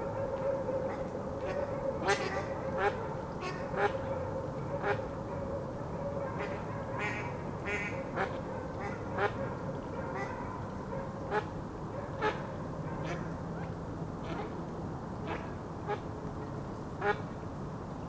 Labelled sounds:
Mallard (Anas platyrhynchos)
- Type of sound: call